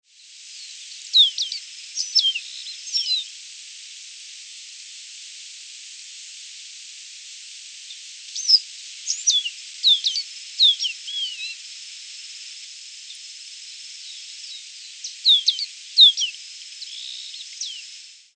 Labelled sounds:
Chestnut Seedeater (Sporophila cinnamomea)
- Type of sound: song
- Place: Cerca de San Javier, Rio Negro, Uruguay
- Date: 2003-11-15